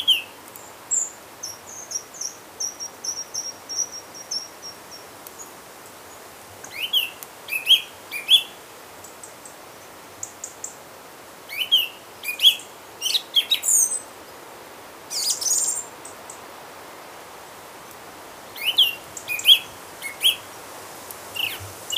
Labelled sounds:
Song Thrush (Turdus philomelos)
- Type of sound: song